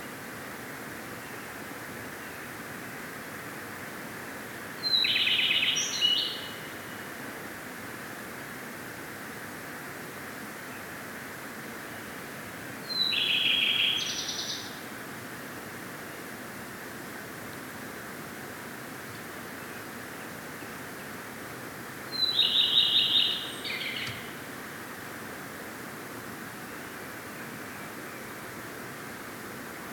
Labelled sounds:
Common Redstart (Phoenicurus phoenicurus)
- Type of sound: song